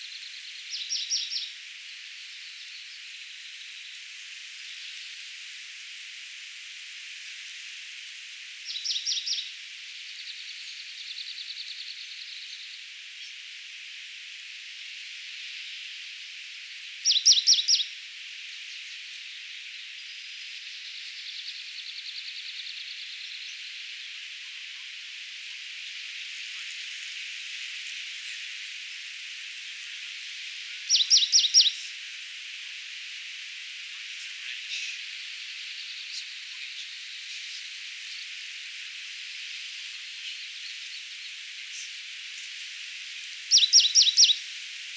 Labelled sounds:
Dusky Warbler (Phylloscopus fuscatus)
- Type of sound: song
- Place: Baikal Ringing Station, Tankhoy, Irkutsk, Russian Federation
- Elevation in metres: 440
- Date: 2018-06-06 06:44